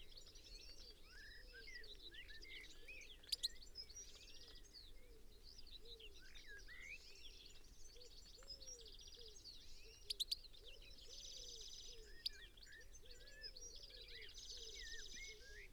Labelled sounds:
European Goldfinch (Carduelis carduelis)